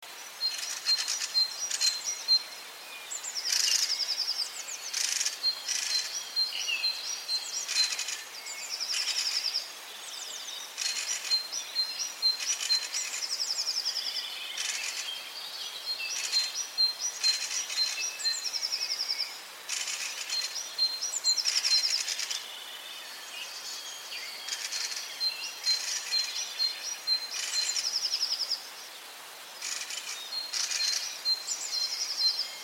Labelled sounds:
Mistle Thrush (Turdus viscivorus)
- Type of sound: alarm call
- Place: Ruotila, Kouvola, Kymenlaakso, Finland
- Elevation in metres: 40
- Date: 2015-05-03 04:45
- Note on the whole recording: Zoom recorded over night